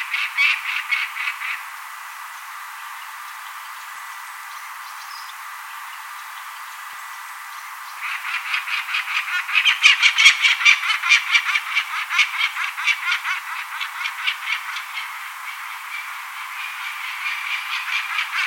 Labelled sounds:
Peregrine Falcon (Falco peregrinus)
- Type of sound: alarm call